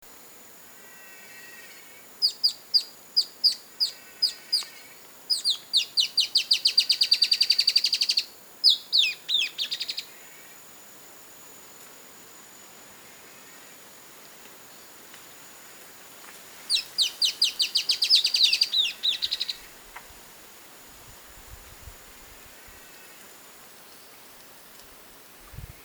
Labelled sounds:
Dusky-tailed Antbird (Drymophila malura)
- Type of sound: alarm call, song
- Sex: female, male
- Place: Lavras, Minas Gerais, Brazil
- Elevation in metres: 1100
- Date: 2013-02-24 11:50